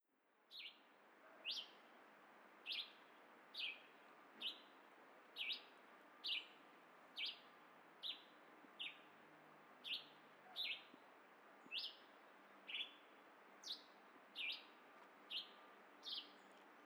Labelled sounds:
Yellow-green Vireo (Vireo flavoviridis)
- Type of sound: song
- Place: Santa Ana, Provincia de San José (United World College Costa Rica), Costa Rica
- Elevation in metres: 900
- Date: 2016-06-27 09:30